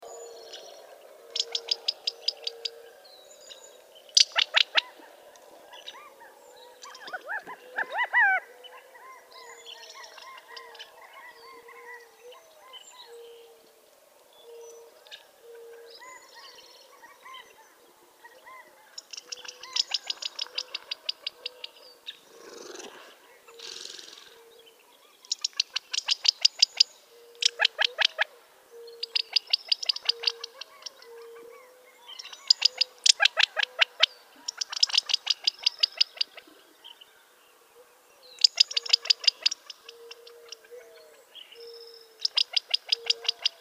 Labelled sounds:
California Quail (Callipepla californica)
- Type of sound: call, song
- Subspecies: californica
- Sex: male, uncertain
- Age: adult
- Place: W of San Matias, Baja California, Mexico
- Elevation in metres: 900
- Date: 2021-05-20 05:31
- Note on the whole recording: multiple birds chorusing at dawn, primary a bird 2 m up in a mesquite; a.k.a. C. c. plumbea